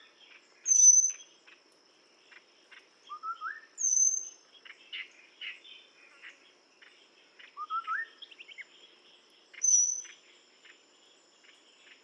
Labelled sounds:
Blue Whistling Thrush (Myophonus caeruleus)
- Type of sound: call
- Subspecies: caeruleus
- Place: Kadoorie Farm and Botanic Garden, New Territories, Hong Kong, China
- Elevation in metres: 550
- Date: 2001-11-03 08:30
- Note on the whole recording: Dense evergreen secondary broadleaf shrubland. 8dB NR, 12dB HP 500Hz